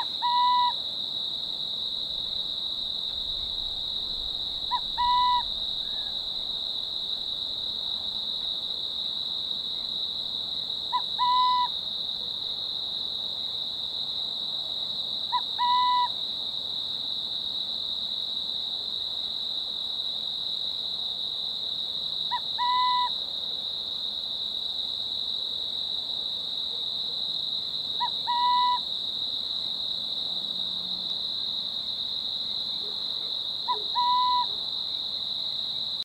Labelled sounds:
Burrowing Owl (Athene cunicularia)
- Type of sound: call